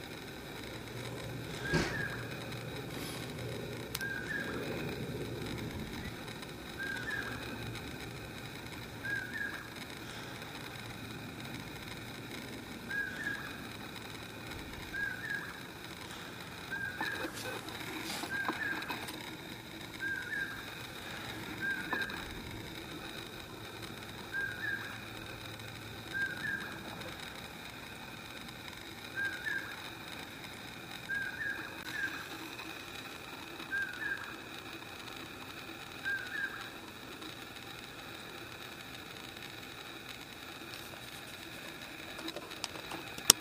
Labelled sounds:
Common Poorwill (Phalaenoptilus nuttallii)
- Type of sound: call